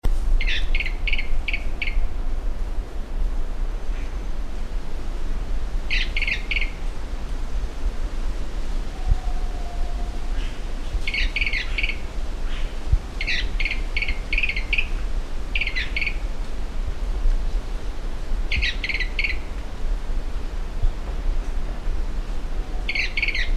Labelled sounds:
Wied's Tyrant-Manakin (Neopelma aurifrons)
- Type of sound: song
- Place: Marliéria, Marliéria, Minas Gerais, Brazil
- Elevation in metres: 550
- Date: 2015-09-07 10:00